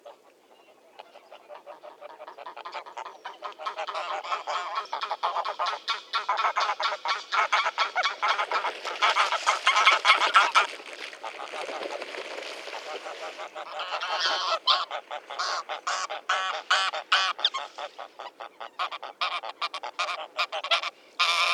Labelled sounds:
Greylag Goose (Anser anser)
- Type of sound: alarm call, call, song
- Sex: female, male
- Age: adult
- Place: Wetteraukreis (near Echzell), Darmstadt, Hessen, Germany
- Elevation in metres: 120
- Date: 2021-03-24 12:00
- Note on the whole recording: dispute between two pairs